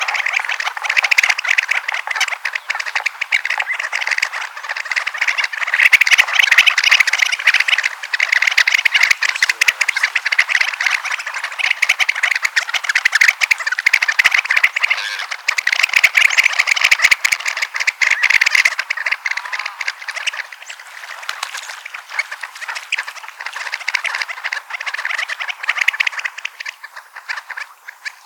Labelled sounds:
Pied Avocet (Recurvirostra avosetta)
- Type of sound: call
- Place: Lansargues, Hérault, Occitanie, France
- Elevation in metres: 0
- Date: 2017-03-26 17:00